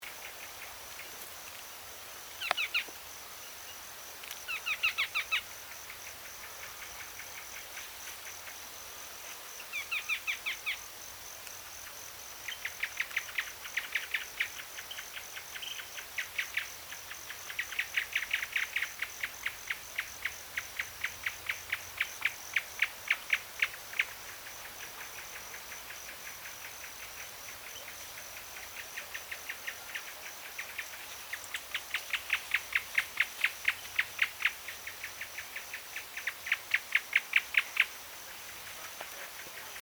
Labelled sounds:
Serra Antwren (Formicivora serrana)
- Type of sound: call, song
- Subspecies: littoralis
- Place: Parque Estadual da Costa do Sol, Cabo Frio, Rio de Janeiro, Brazil
- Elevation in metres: 10
- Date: 2017-10-03 10:00
- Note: About 10ft away, in dense restinga shrubbery, multiple individuals